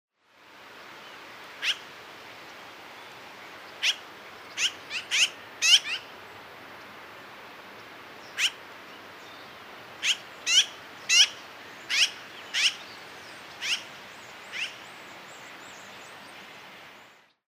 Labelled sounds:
Yellow-billed Magpie (Pica nuttalli)
- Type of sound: call, flight call
- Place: Lone Tree Rd (near Hollister), San Benito County, California, United States
- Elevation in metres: 170
- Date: 2017-01-25 07:41
- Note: a couple birds, about the last 1/2 dozen calls in flight